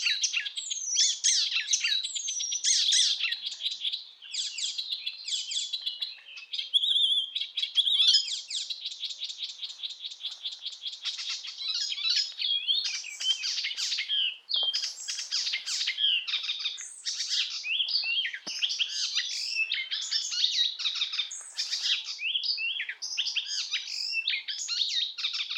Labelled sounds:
Icterine Warbler (Hippolais icterina)
- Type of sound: song